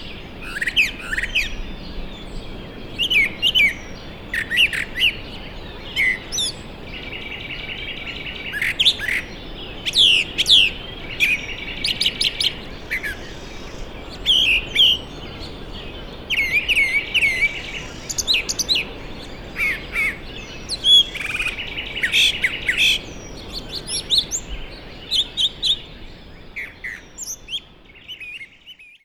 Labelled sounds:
Brown Thrasher (Toxostoma rufum)
- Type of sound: song